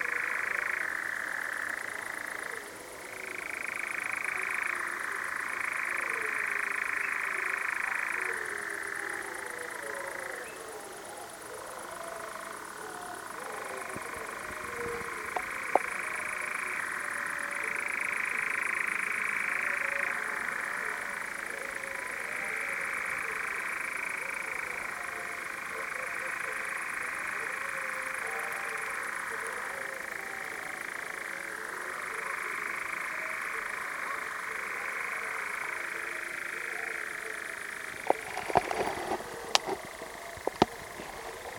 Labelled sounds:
European Nightjar (Caprimulgus europaeus)
- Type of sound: song